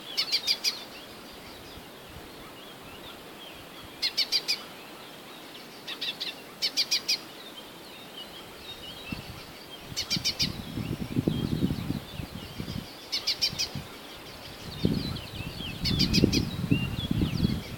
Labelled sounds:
Common Chaffinch (Fringilla coelebs)
- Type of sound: song
- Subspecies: moreletti
- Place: Flores, Açores, Portugal
- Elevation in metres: 50
- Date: 2016-07-04 15:00